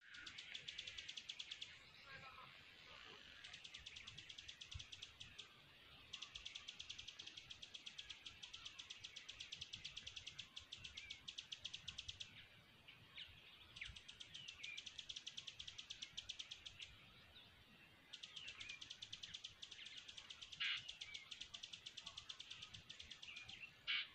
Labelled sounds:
Singing Cisticola (Cisticola cantans)
- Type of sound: alarm call
- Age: adult
- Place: Mandegee farm, oloitoktok, Kenya
- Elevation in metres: 1500
- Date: 2020-02-03 10:09